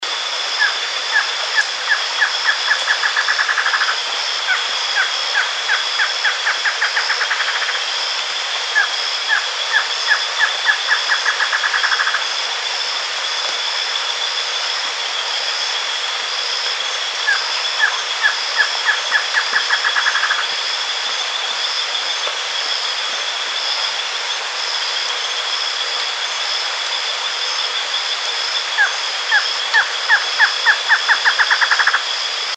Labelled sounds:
Natterer's Slaty Antshrike (Thamnophilus stictocephalus)
- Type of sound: song
- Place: Cristalino Jungle Lodge, MT, Brazil
- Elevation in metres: 300
- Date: 2006-02-16 07:15
- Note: Pair responding to playback. On the Serra Trail